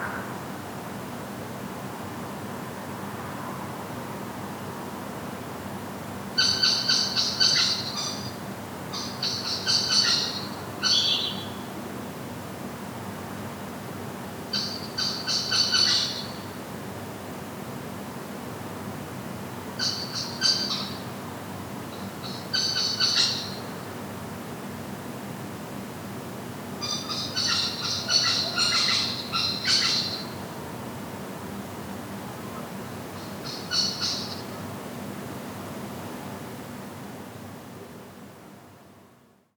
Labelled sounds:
Little Owl (Athene noctua)
- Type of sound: call